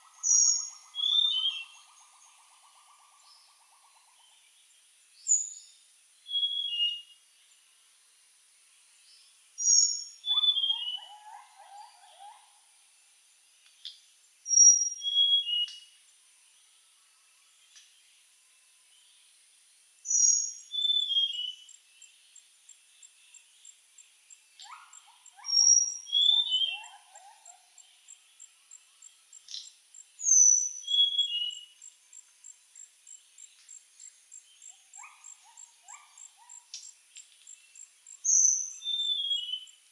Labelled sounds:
Grey-chested Jungle Flycatcher (Cyornis umbratilis)